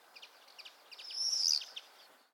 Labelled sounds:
Common Swift (Apus apus)
- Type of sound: flight call
- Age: adult
- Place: Poleski NP, Gmina Urszulin, Włodawa County, Lublin Voivodeship, Poland
- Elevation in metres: 170
- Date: 2023-07-19 07:00